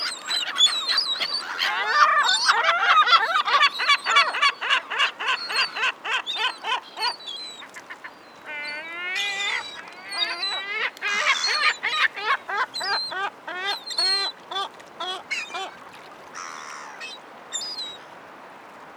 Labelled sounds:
Lesser Black-backed Gull (Larus fuscus)
- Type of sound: call, flight call, long call
- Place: Reykjavík, Capital Region, Iceland
- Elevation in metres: 0
- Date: 2018-08-17 14:00